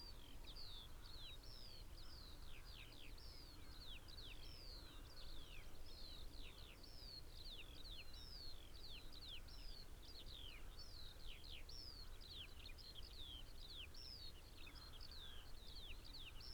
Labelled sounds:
Eurasian Skylark (Alauda arvensis)
- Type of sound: song